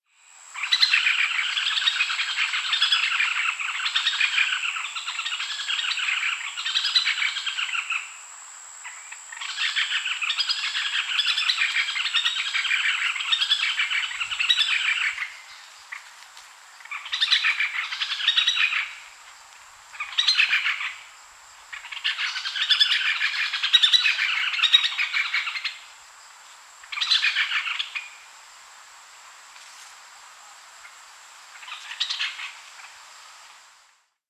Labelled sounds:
Yellow-billed Nunbird (Monasa flavirostris)
- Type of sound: song
- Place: Pilcopata area, Madre de Dios, Peru
- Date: 2009-07-29 14:00
- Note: ID certainty 100%. (Archiv. tape 546 side A track 104 seq. A)